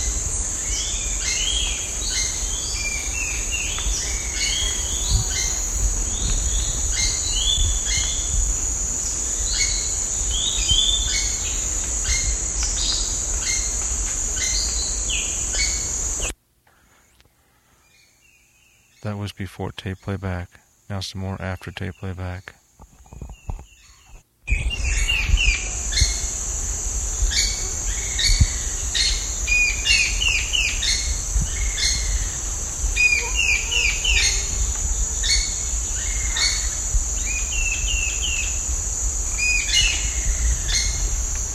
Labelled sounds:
Peruvian Warbling Antbird (Hypocnemis peruviana)
- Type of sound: song